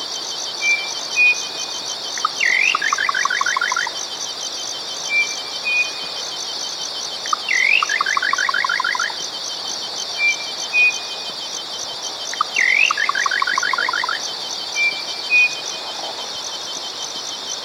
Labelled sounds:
Little Nightjar (Setopagis parvula)
- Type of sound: song